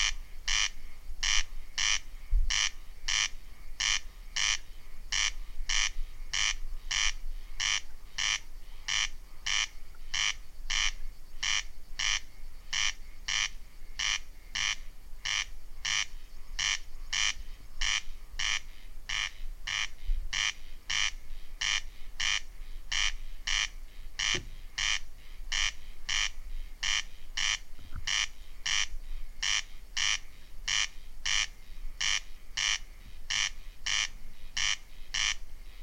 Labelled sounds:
Corn Crake (Crex crex)
- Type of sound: song